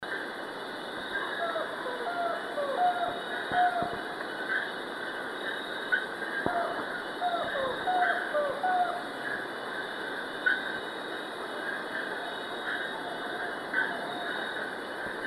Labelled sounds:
Guadalcanal Owl (Athene granti)
- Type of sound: song
- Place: Chupukama Ridge Guadalcanal 1320m, Solomon Islands
- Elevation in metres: 1320
- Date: 2015-09-17 10:26